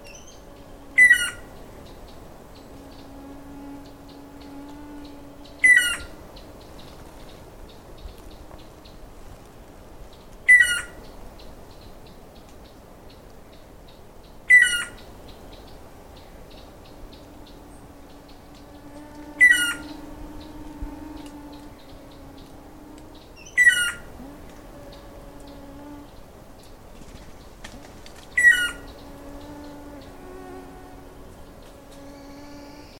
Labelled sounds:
Red-and-white Antpitta (Grallaria erythroleuca)
- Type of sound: call